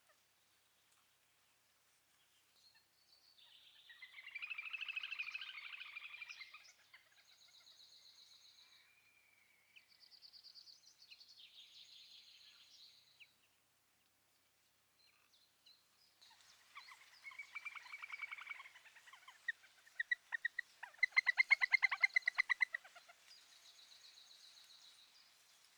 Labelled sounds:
Little Grebe (Tachybaptus ruficollis)
- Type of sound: song
- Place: Liausson, Hérault, Occitanie, France
- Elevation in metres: 140
- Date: 2016-02-26 09:00